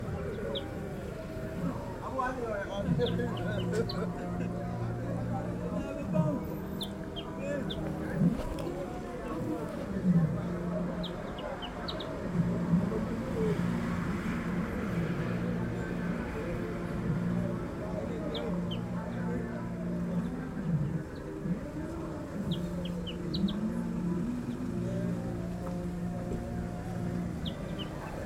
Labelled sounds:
Carmelite Sunbird (Chalcomitra fuliginosa)
- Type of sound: song
- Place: Half Assini, Ghana
- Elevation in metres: 10
- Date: 2021-11-10 11:00